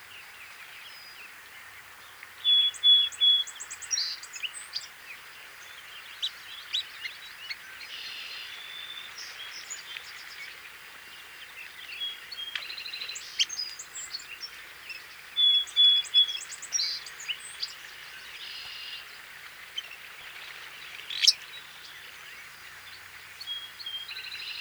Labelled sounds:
Willow Flycatcher (Empidonax traillii)